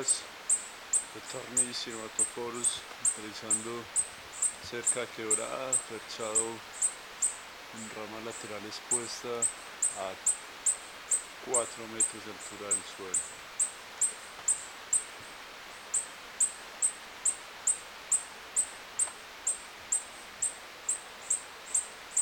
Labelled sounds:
Tawny-bellied Hermit (Phaethornis syrmatophorus)